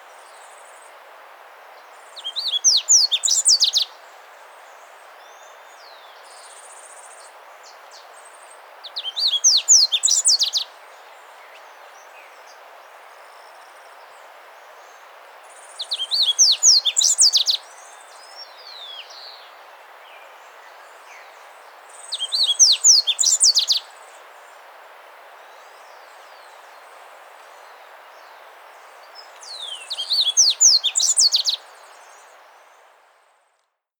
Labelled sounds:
Yellow-bellied Seedeater (Sporophila nigricollis)
- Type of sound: song